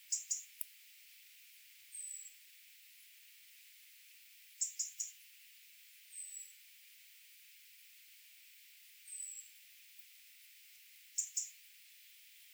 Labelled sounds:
European Robin (Erithacus rubecula)
- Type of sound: call